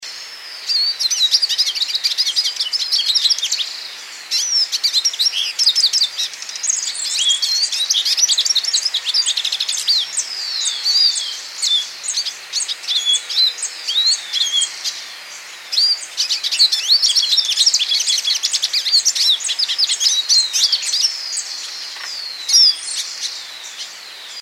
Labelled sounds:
Andean Siskin (Spinus spinescens)
- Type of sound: song
- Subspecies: spinescens
- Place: Santo Domingo, Mérida, Venezuela
- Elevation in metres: 2300
- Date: 2006-08-02 18:25
- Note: Song from one male in an introduced pine tree